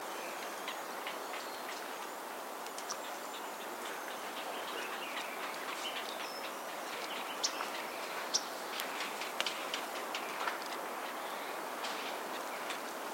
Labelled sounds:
Arizona Woodpecker (Leuconotopicus arizonae)
- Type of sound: call
- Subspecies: arizonae
- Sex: female, male
- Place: South Fork Road, Portal, Arizona, United States
- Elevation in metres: 1600
- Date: 2013-05-03 7:45
- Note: Quiet pair contact calls, probably near a nest. Same pair as XC237158